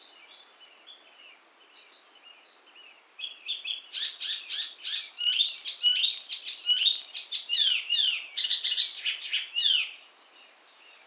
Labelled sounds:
Icterine Warbler (Hippolais icterina)